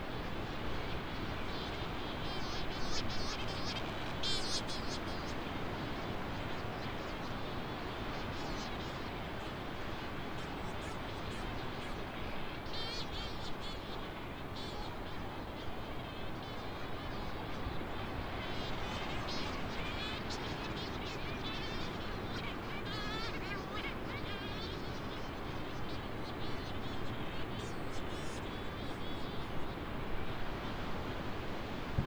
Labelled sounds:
Cory's Shearwater (Calonectris borealis)